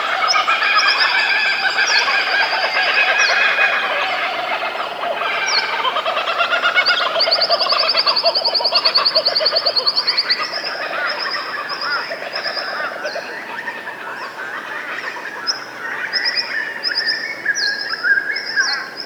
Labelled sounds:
Laughing Kookaburra (Dacelo novaeguineae)
- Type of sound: chorus, song
- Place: Mooloolah River NP, Sippy Downs, Queensland, Australia
- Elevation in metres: 10
- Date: 2015-07-08 06:58